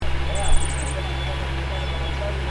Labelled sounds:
Yellow-faced Grassquit (Tiaris olivaceus)
- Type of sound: song
- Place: Ebéjico, Antioquia, Colombia
- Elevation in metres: 1100
- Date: 2017-06-30 08:30
- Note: second cut of the individual on XC454474, two minutes later